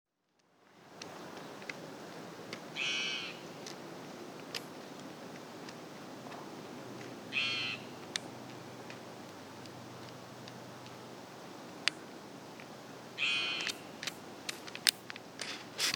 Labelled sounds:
Collared Treepie (Dendrocitta frontalis)
- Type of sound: call
- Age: adult
- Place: Udayak Pass, Arunachal Pradesh, India
- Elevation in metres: 1400
- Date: 2020-12-24 09:42